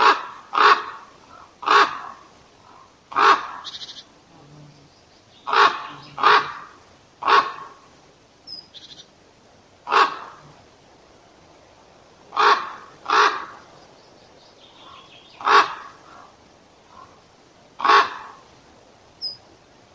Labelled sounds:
Northern Raven (Corvus corax)
- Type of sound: call